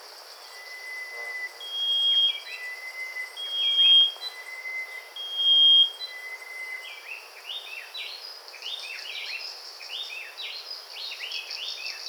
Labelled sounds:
Chestnut-breasted Wren (Cyphorhinus thoracicus)
- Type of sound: song
- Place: Huacamayos ridge, Napo, Ecuador
- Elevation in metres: 2100
- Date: 2023-10-05 10:30
- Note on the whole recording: same as XC833902